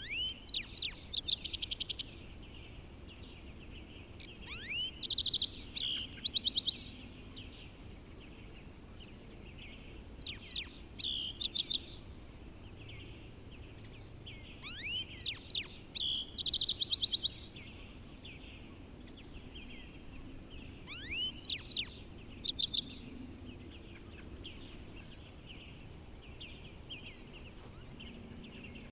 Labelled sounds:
Lark Sparrow (Chondestes grammacus)
- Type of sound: song